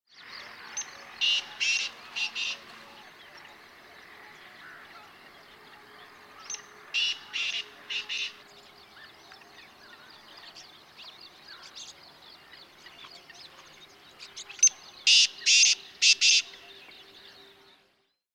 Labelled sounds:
Black Francolin (Francolinus francolinus)
- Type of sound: song
- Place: Sultanpur Bird Sanctuary, India
- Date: 2019-04-05 09:00